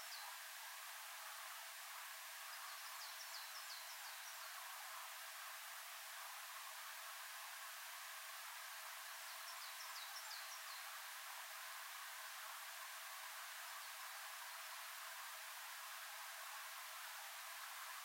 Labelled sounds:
Coal Tit (Periparus ater)
- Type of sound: call